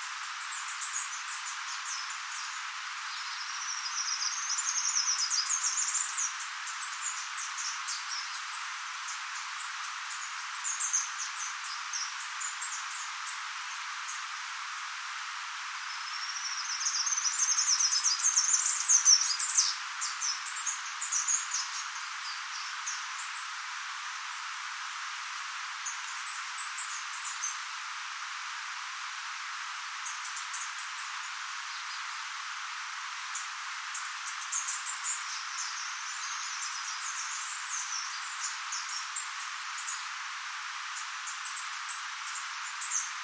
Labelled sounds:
Three-striped Warbler (Basileuterus tristriatus)
- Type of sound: song